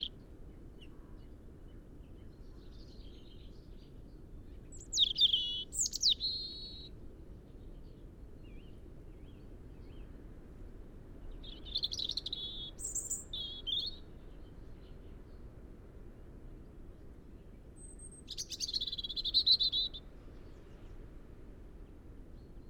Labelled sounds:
European Robin (Erithacus rubecula)
- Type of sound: song
- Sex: male
- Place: Ryedale District (near Helperthorpe), North Yorkshire, England, United Kingdom
- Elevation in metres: 80
- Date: 2014-02-24 07:17
- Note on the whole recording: Robin song ... not filtered ... parabolic ... windy